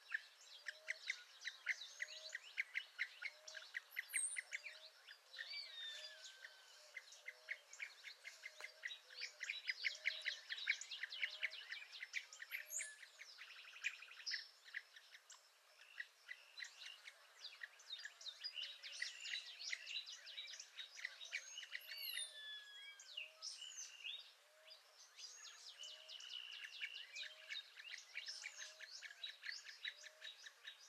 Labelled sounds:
Brown-crested Flycatcher (Myiarchus tyrannulus)